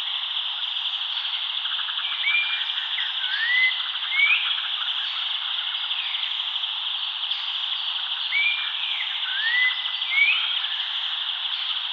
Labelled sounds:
Tanzanian Illadopsis (Illadopsis distans)